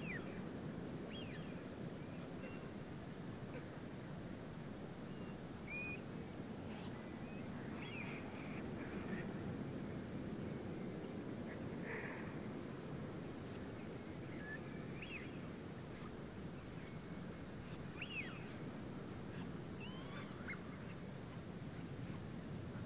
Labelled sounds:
Redwing (Turdus iliacus)
- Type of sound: nocturnal flight call